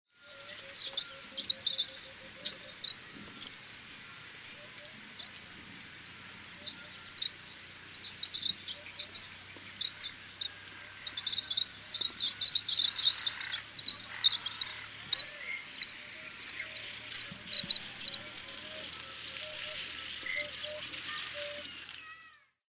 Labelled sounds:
Orange-breasted Waxbill (Amandava subflava)
- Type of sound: call
- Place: River wetland east of Mbala, Northern province, Zambia
- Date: 2016-09-16 10:00